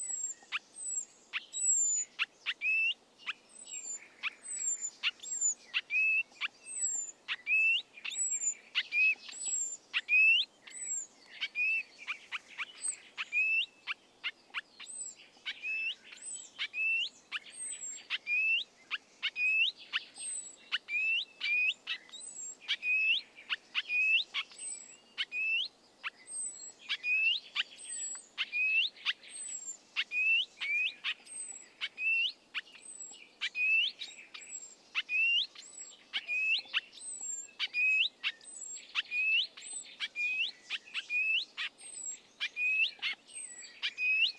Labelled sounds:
Icterine Warbler (Hippolais icterina)
- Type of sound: song